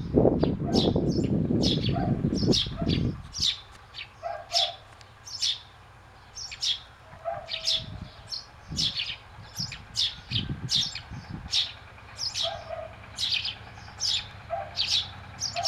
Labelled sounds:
Eurasian Tree Sparrow (Passer montanus)
- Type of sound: song